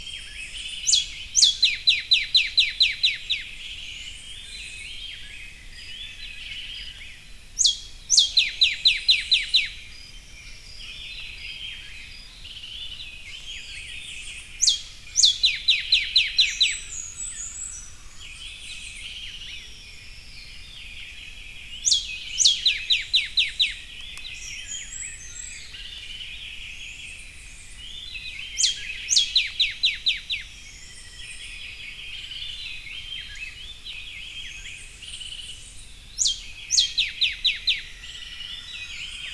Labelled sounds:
Green-backed Sparrow (Arremonops chloronotus)
- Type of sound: song
- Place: Bonampak, Chiapas, Mexico
- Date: 2003-04-10 06:30
- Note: ID certainty 100%. (Archiv. tape 163 side B track 9 seq. B)